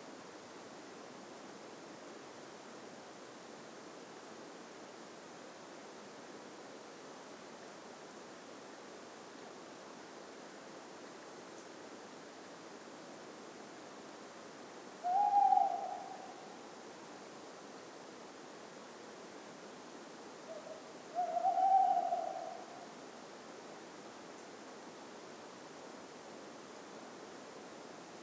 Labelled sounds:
Tawny Owl (Strix aluco)
- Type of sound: song